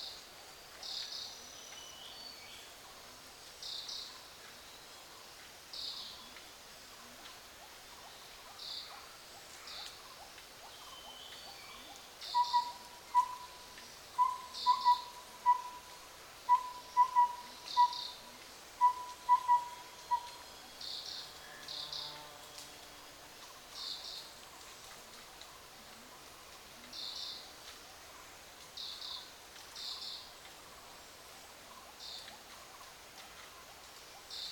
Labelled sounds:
Collared Owlet (Taenioptynx brodiei)
- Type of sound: song